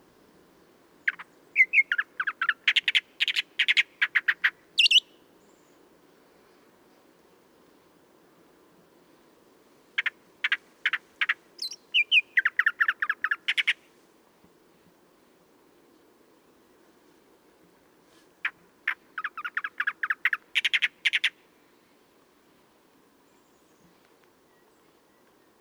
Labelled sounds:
Chilean Mockingbird (Mimus thenca)
- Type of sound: song